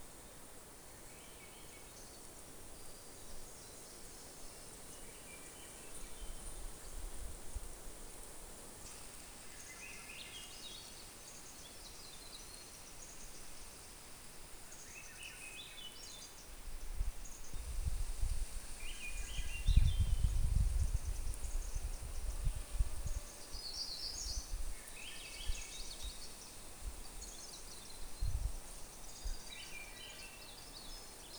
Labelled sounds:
Swainson's Thrush (Catharus ustulatus)
- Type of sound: song
- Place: Les Laurentides Regional County Municipality (near Mont-Tremblant), Laurentides, Quebec, Canada
- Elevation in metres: 650
- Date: 2023-07-14 10:30